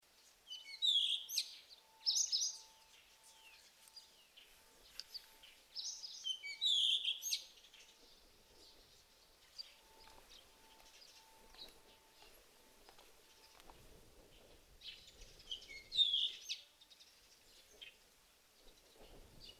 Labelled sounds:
Blue Rock Thrush (Monticola solitarius)
- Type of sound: call, subsong
- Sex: female
- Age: adult
- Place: 北麂岛, Wenzhou, Zhejiang, China
- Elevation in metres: 70
- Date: 2023-10-02 05:57